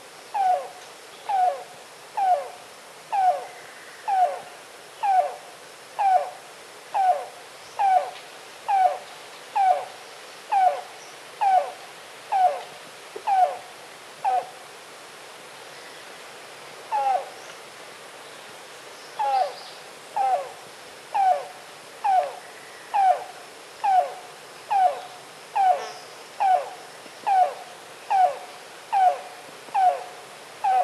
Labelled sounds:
Pearly-breasted Cuckoo (Coccyzus euleri)
- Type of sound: song